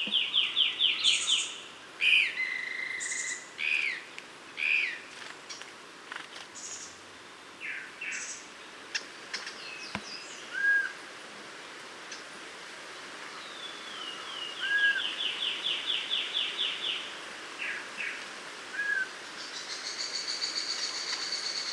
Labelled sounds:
Swainson's Flycatcher (Myiarchus swainsoni)